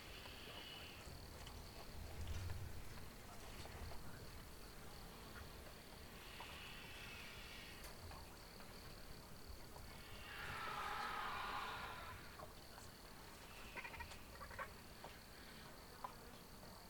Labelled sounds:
Griffon Vulture (Gyps fulvus)
- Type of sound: call